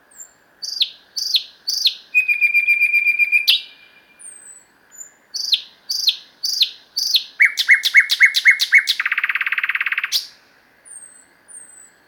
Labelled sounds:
Thrush Nightingale (Luscinia luscinia)
- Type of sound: song